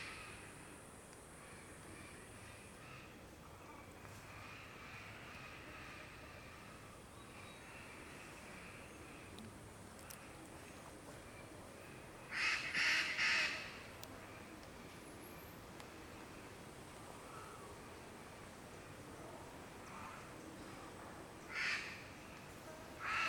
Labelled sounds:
Chestnut-fronted Macaw (Ara severus)